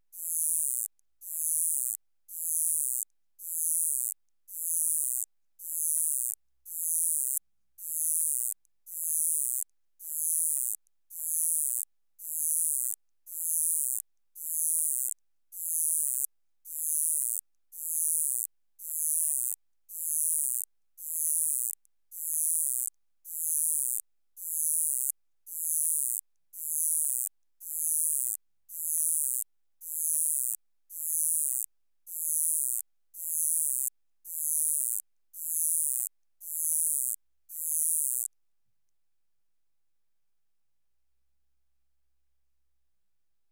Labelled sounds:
Rough Saddle Bush-cricket (Uromenus rugosicollis)
- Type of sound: calling song